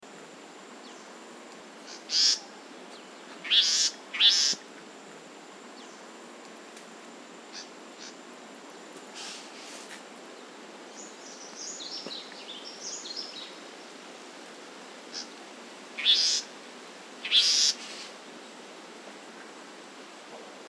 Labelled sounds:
Broad-billed Flycatcher (Myiagra ruficollis)
- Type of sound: call
- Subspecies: ruficollis
- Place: Tanahjampea island, Indonesia
- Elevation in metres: 25
- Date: 2013-10-16 11:05